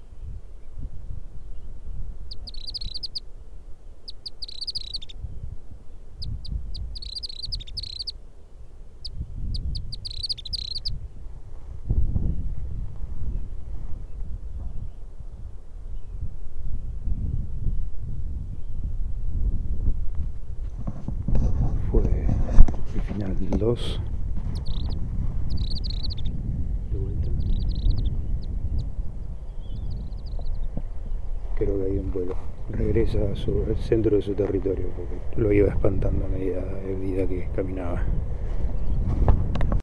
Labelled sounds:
Buff-winged Cinclodes (Cinclodes fuscus)
- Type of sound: song